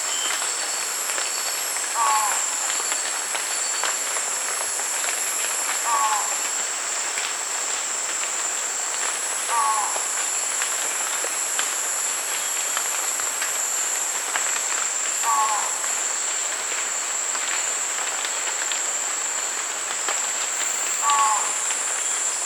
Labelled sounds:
Broad-billed Motmot (Electron platyrhynchum)